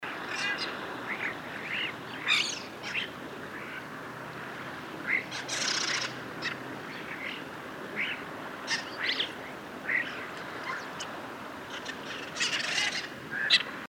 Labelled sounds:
Common Starling (Sturnus vulgaris)
- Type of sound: song
- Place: Kyzyltan Lake, Kazakhstan
- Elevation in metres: 644
- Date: 2011-04-05 09:40